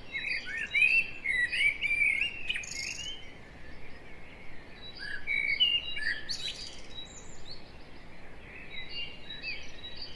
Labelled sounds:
Common Blackbird (Turdus merula)
- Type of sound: song